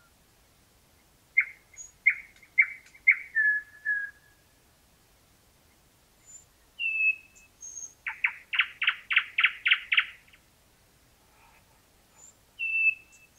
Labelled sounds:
Thrush Nightingale (Luscinia luscinia)
- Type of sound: song